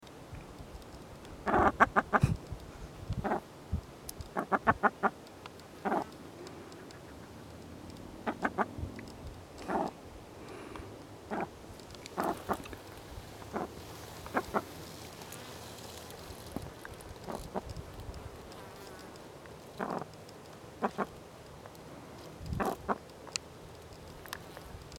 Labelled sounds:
Dusky Grouse (Dendragapus obscurus)
- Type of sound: call
- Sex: female
- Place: Little Cottonwood Canyon- Cardiff Pass, United States
- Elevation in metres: 2800
- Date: 2013-06-29 17:30
- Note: Calls from a mother bird after we flushed her and her babies. She stayed near us until we left